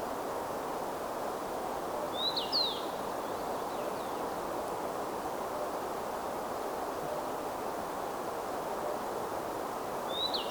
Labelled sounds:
Common Rosefinch (Carpodacus erythrinus)
- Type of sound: song